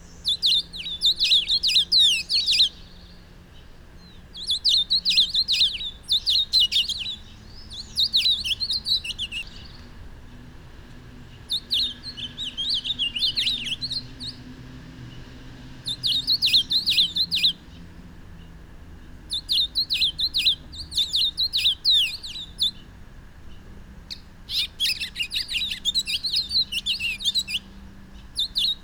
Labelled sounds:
House Finch (Haemorhous mexicanus)